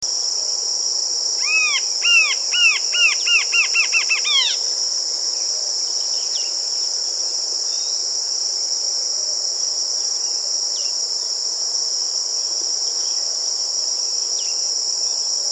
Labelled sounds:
Rufous-capped Antshrike (Thamnophilus ruficapillus)
- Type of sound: song
- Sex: male
- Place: São José dos Campos, São Paulo, Brazil
- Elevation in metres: 550
- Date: 2011-12-21 11:30